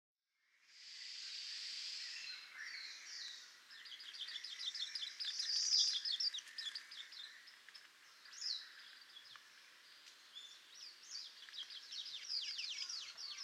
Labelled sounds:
Warbling White-eye (Zosterops japonicus)